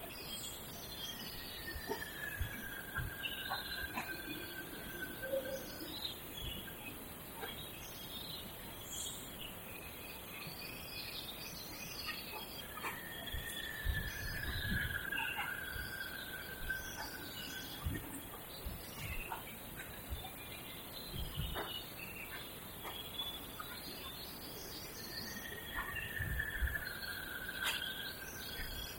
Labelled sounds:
Sumatran Frogmouth (Batrachostomus poliolophus)
- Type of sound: song
- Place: Mount Kerinci, West Sumatra, Sumatra, Indonesia
- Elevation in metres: 2100
- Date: 2015-02-25 06:00
- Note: last call of the night, already getting pretty light when it called